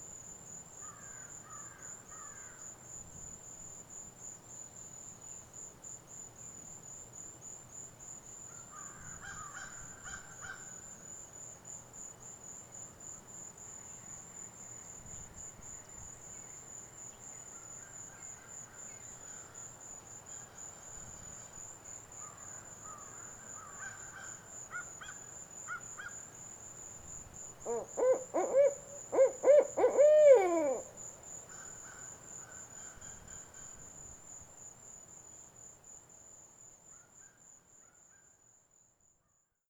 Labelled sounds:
Barred Owl (Strix varia)
- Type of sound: call